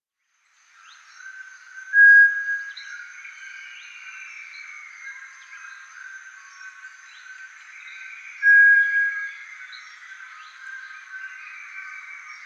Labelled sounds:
Cinereous Tinamou (Crypturellus cinereus)
- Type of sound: song
- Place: Pantiacolla Lodge, Madre de Dios, Peru
- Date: 2009-07-29 07:30
- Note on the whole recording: ID certainty 100%. (Archiv. tape 546 side A track 55 seq. A)